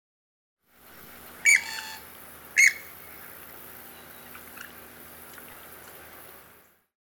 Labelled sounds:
Grey-headed Swamphen (Porphyrio poliocephalus)
- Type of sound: call
- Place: Green Cay Wetlands, Boynton Beach, Florida, United States
- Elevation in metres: 10
- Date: 2014-07-11 11:27
- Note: adult called from marsh, it was with two juveniles and another adult